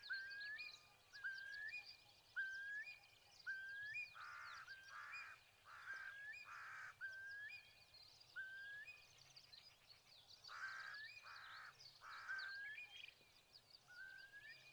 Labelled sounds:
Eurasian Curlew (Numenius arquata)